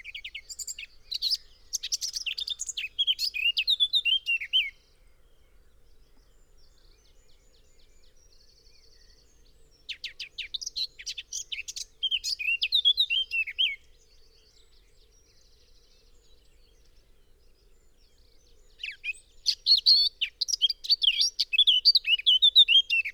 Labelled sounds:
Eurasian Blackcap (Sylvia atricapilla)
- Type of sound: song